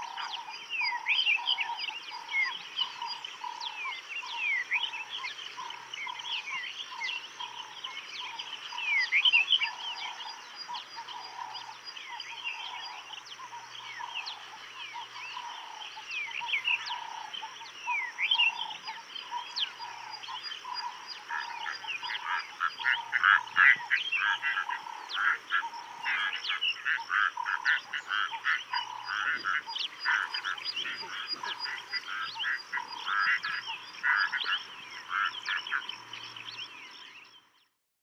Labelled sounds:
Karoo Korhaan (Eupodotis vigorsii)